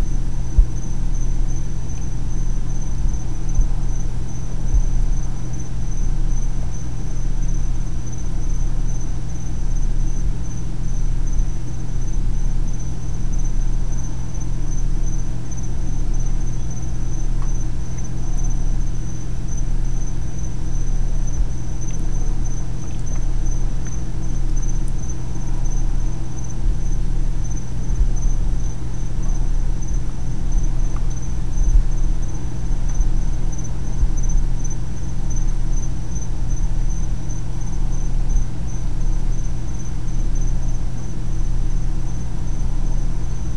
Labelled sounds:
Gundlach’s trig (Cyrtoxipha gundlachi)
- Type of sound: calling song